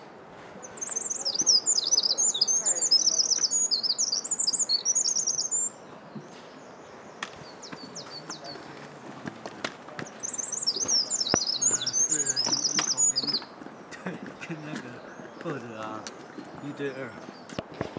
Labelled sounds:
Eurasian Wren (Troglodytes troglodytes)
- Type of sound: song
- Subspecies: taivanus
- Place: Taiwan, Chiayi County, Taiwan Province
- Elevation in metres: 3200
- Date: 2019-06-21 08:59